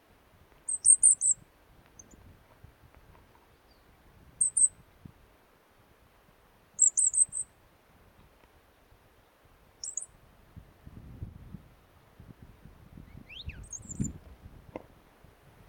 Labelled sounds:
Common Firecrest (Regulus ignicapilla)
- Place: Sierra de Béjar (near Candelario), Salamanca, Castilla y León, Spain
- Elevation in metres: 1300
- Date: 2022-01-03 10:30